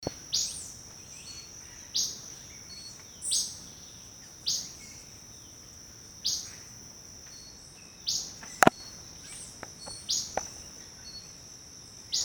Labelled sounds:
Acadian Flycatcher (Empidonax virescens)
- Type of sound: song
- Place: Monte Carmelo, Trujillo, Venezuela
- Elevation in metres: 950
- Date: 2018-01-30 17:06
- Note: Bosque de galeria, muy quieto al vocalizar tanto que se hace dificil de ver sino se mueve cuando esta vocalizando